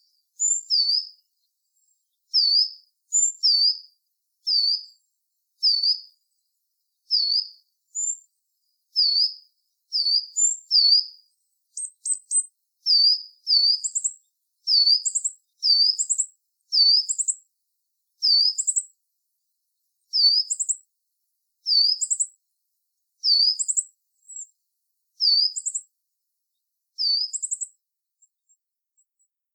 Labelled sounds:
Coal Tit (Periparus ater)
- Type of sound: call